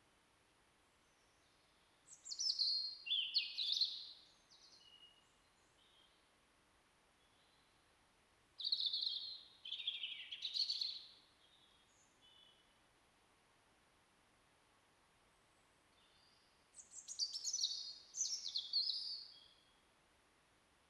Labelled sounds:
European Robin (Erithacus rubecula)
- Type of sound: song